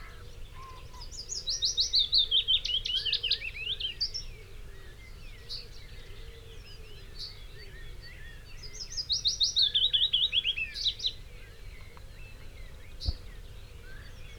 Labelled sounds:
Willow Warbler (Phylloscopus trochilus)
- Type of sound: song